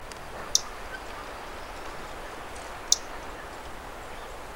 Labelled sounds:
Common Tody-Flycatcher (Todirostrum cinereum)